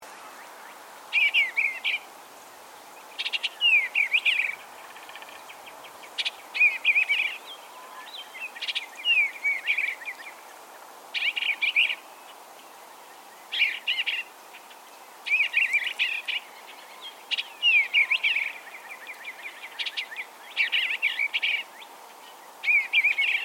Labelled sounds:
Eastern Bluebird (Sialia sialis)
- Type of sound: song
- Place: Richardson Nature Center, Hennepin, Minnesota, United States
- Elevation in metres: 260
- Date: 2014-03-30 07:30
- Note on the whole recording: One of the birds from XC171662. Several segments from the same recording session (breaks at 2:31, 3:21, 8:26). The bird moved between perches in open oak savanna. Segments correspond to different perches. Around 3:46, a second bird flies into the tree and there is audible wing noise as they chase eachother around the tree. After the intruder is chased off, the song becomes louder and more agitated, and you can hear the second bird countersinging for a little while. Recorded with Sennheiser ME66 and Olympus LS-10S. Temperature fairly warm but a bit overcast, still significant snow cover on the ground. Filtered low frequencies for traffic hum